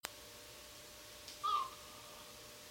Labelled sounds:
Eurasian Bittern (Botaurus stellaris)
- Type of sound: nocturnal flight call
- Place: Uckermark (near Mark Landin), Brandenburg, Germany
- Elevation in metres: 30
- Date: 2021-07-15 03:30